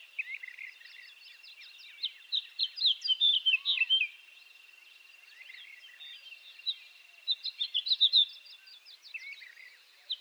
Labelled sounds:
House Finch (Haemorhous mexicanus)